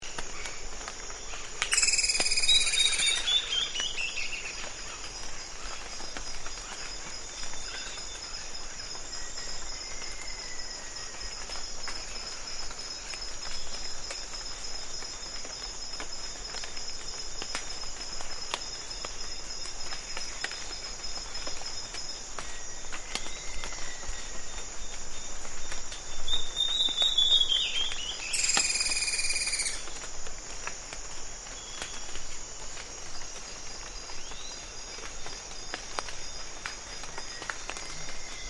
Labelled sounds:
Southern Chestnut-tailed Antbird (Sciaphylax hemimelaena)
- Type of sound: call, song
- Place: Manu Learning Center, Madre de Dios, Peru
- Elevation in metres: 500
- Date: 2011-07-13 06:30
- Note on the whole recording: Natural vocalizations from duetting birds. Habitat is advanced secondary forest